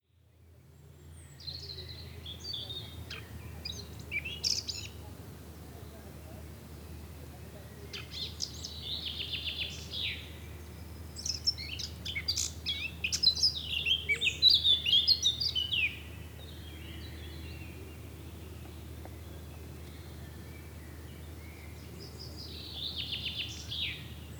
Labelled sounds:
Eurasian Blackcap (Sylvia atricapilla)
- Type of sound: song
- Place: Naturpark Stromberg-Heuchelberg, Baden-Württemberg, Germany
- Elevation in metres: 400
- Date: 2020-04-11 17:01
- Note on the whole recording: Unattended recording from frequently used forest track in mixed forest. High-pass filter 75 Hz 48 dB, Volume +5 dB. Extract of XC602227. Equipment: Sony PCM-D100. Not exact location